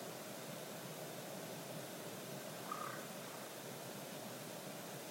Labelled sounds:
Common Moorhen (Gallinula chloropus)
- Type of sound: nocturnal flight call
- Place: Home, Highland Council, Scotland, United Kingdom
- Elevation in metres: 70
- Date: 2020-05-03 02:00